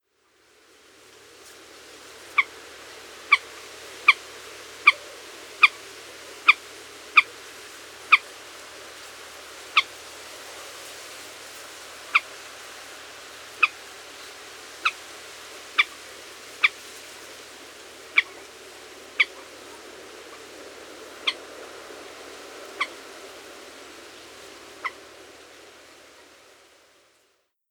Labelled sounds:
Common Moorhen (Gallinula chloropus)
- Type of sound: call
- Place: Marega, Bevilacqua, Verona, Veneto, Italy
- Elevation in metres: 10
- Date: 2012-06-02 08:30